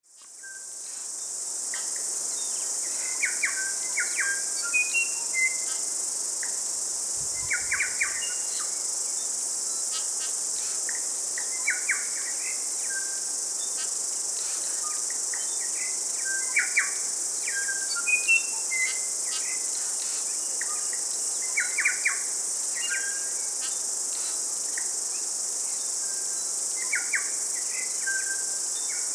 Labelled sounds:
New Zealand Bellbird (Anthornis melanura)
- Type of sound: song
- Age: adult
- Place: Pupu Hydro Walkway, Golden Bay, Tasman, New Zealand
- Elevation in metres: 160
- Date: 2014-12-04 13:00